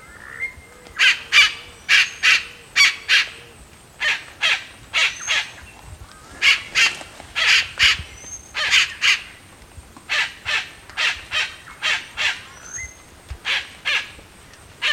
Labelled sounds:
Solomons Cockatoo (Cacatua ducorpsii)
- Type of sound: call